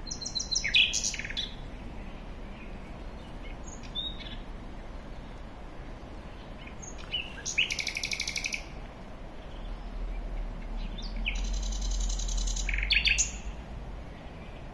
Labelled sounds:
Common Nightingale (Luscinia megarhynchos)